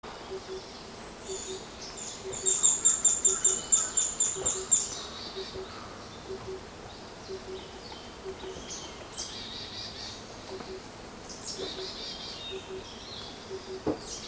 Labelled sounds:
Japanese Pygmy Woodpecker (Yungipicus kizuki)
- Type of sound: song
- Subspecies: permutatus
- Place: Khasanskiy rayon, Primorskiy kray, Russian Federation
- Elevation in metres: 130
- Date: 2015-05-28 08:30